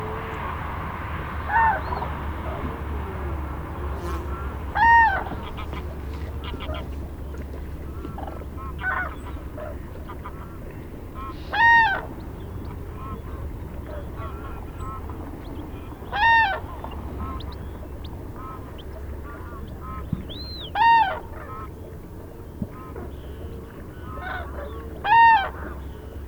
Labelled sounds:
Common Crane (Grus grus)
- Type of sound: call
- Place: Località Spergolaia, Alberese, Grosseto, Italy
- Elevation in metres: 0
- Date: 2013-12-08 16:00
- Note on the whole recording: a big flock of Cranes (160) is feeding in a marsh. One bird calls loudly